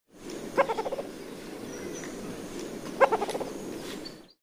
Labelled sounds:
Crested Coua (Coua cristata)
- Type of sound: call
- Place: Ifaty spiny forest, Toliara, Madagascar
- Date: 2012-10-16 16:00
- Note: Bubble call